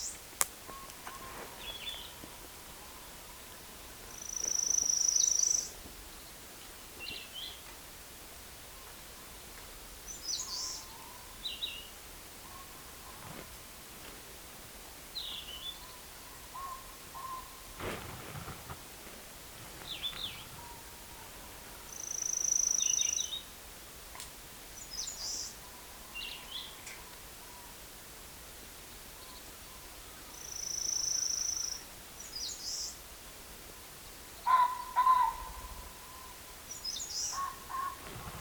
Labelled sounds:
Pale-legged Leaf Warbler (Phylloscopus tenellipes)
- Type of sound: song